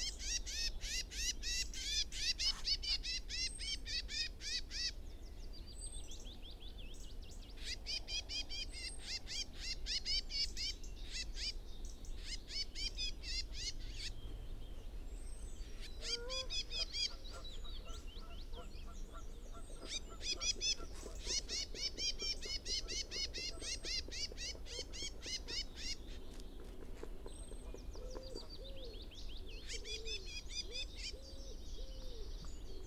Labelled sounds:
Great Tit (Parus major)
- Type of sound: begging call